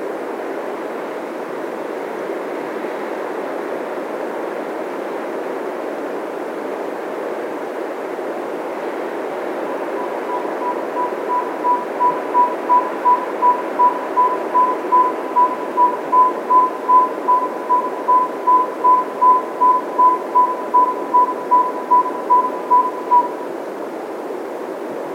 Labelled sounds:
Northern Saw-whet Owl (Aegolius acadicus)
- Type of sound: song